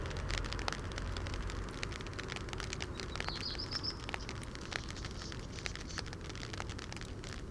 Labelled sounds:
Black Redstart (Phoenicurus ochruros)
- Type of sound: nocturnal flight call, song
- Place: Saint-Junien, Haute-Vienne, Nouvelle-Aquitaine, France
- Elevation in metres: 220
- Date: 2022-04-13 05:13
- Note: au chant à 5:13, sous la pluie